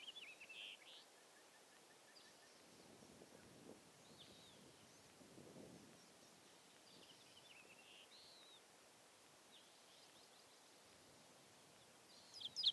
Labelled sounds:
Lark Sparrow (Chondestes grammacus)
- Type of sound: song